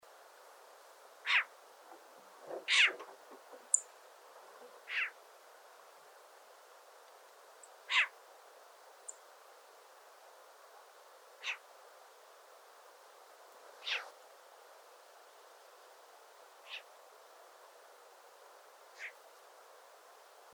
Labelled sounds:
Short-eared Owl (Asio flammeus)
- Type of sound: flight call
- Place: Świnoujście, Zachodniopomorskie, Poland
- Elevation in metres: 0
- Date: 2022-10-07 21:00